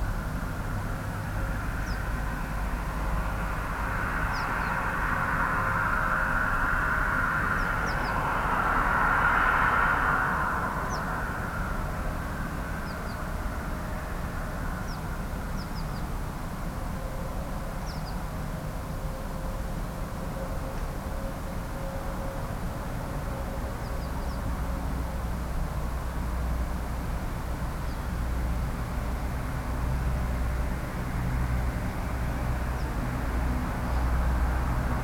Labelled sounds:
Western Yellow Wagtail (Motacilla flava)